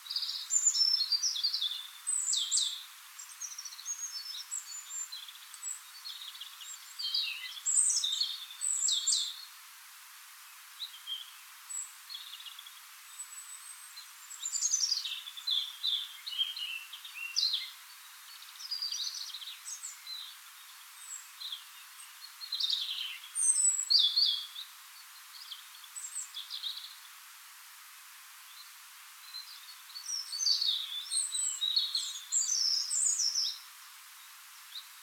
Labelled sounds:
European Robin (Erithacus rubecula)